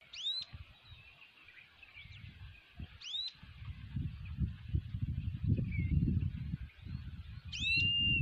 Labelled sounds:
Winding Cisticola (Cisticola marginatus)
- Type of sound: song
- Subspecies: suahelicus
- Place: Kuku, Loitokitok, near kuku mix secondary school, Kenya
- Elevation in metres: 1500
- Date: 2020-08-13 12:56